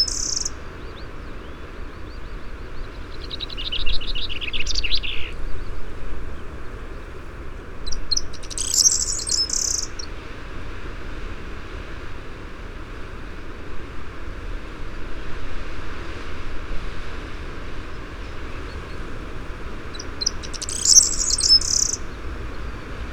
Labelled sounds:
Corn Bunting (Emberiza calandra)
- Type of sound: song